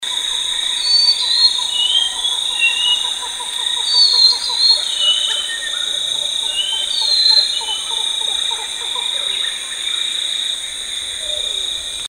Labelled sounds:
Great Blue Turaco (Corythaeola cristata)
- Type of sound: song
- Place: Korup National Park, Cameroon
- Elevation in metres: 300
- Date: 2012-03-30